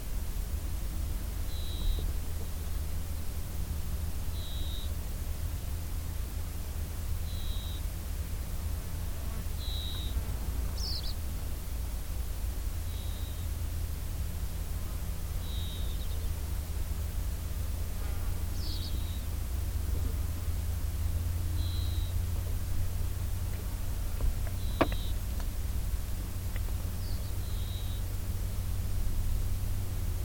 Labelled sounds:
Pink-billed Lark (Spizocorys conirostris)
- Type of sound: alarm call, song
- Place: Molemole Local Municipality (near Morowe), Central, Limpopo, South Africa
- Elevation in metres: 1100
- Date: 2009-04-16 12:00